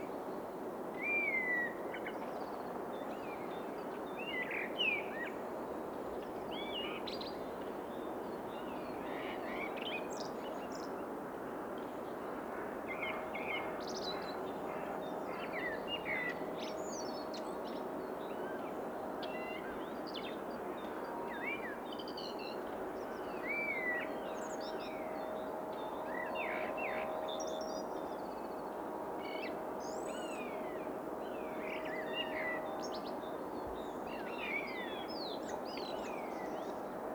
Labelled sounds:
Common Blackbird (Turdus merula)
- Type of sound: song
- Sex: male
- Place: Tartu, Tartu City, Tartu County, Estonia
- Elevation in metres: 30
- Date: 2023-03-17 09:54